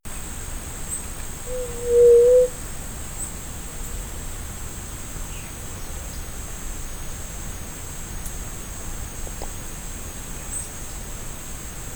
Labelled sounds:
White-tipped Dove (Leptotila verreauxi)
- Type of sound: song
- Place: Sansón Abajo, Darién, Panama
- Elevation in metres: 40
- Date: 2018-02-01 17:19